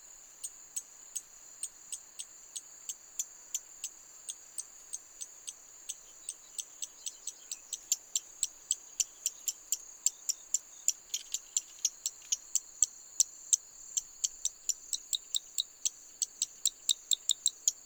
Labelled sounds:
'Mantaro Thornbird' (Phacellodomus tax)
- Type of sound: call